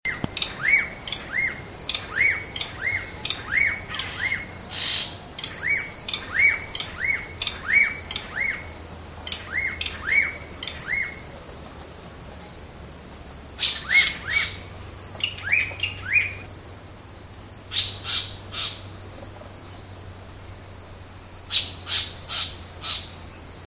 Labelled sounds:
Black-backed Puffback (Dryoscopus cubla)
- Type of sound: call, song
- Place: Xanadu Farm, Lusaka, Zambia
- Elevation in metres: 1400
- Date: 2010-01-10